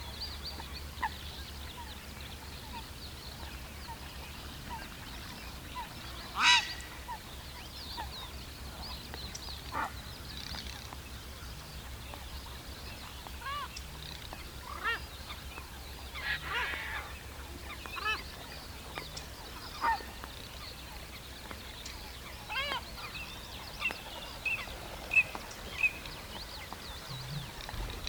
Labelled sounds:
Eurasian Teal (Anas crecca)